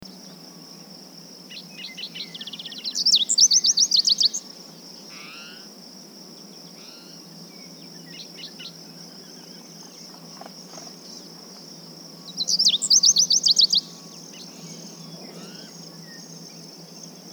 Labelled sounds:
Lazuli Bunting (Passerina amoena)
- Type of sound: song
- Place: Horsetooth Mountain, Larimer County, Colorado, United States
- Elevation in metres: 2100
- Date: 2017-06-01 10:06